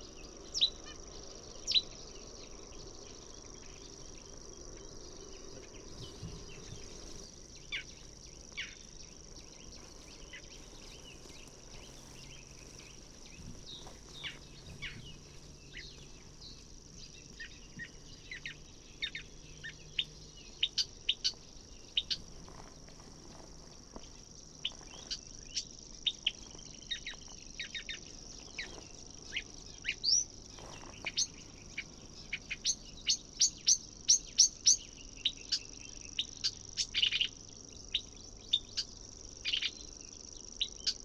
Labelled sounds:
Marsh Warbler (Acrocephalus palustris)